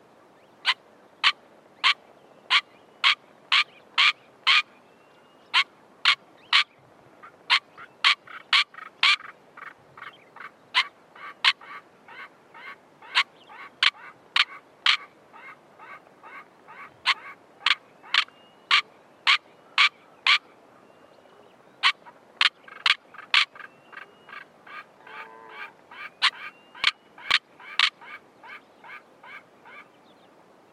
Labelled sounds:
Northern Black Korhaan (Afrotis afraoides)